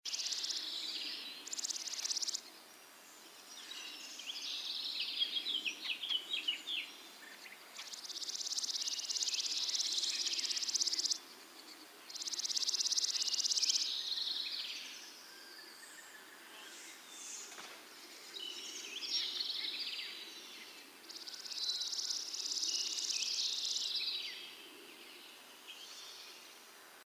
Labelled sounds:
Chipping Sparrow (Spizella passerina)
- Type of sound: song
- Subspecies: arizonae
- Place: Southwestern Research Station (SWRS), Cave Creek Canyon, Chiricahua Mountains, Cochise County, Arizona, United States
- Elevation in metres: 1600
- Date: 2011-07-12 07:32